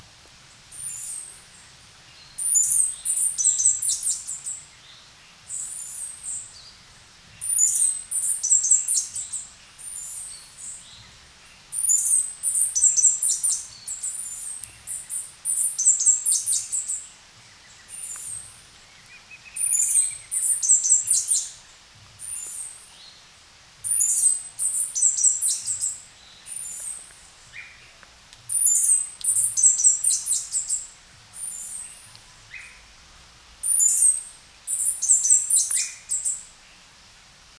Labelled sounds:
Uniform Finch (Haplospiza unicolor)
- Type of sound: song
- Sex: male
- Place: Santo Amaro da Imperatriz, State of Santa Catarina, Brazil
- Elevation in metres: 420
- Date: 2019-08-03 11:18